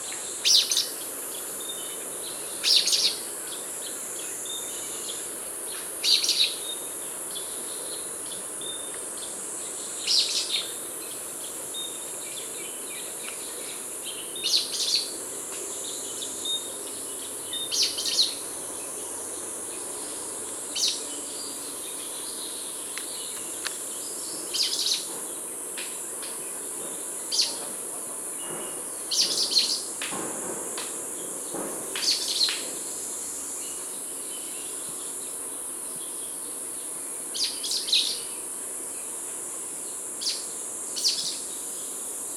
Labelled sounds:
Black Bulbul (Hypsipetes leucocephalus)
- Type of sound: call
- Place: Jiji Township, Taiwan
- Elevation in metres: 260
- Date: 2020-05-05 08:00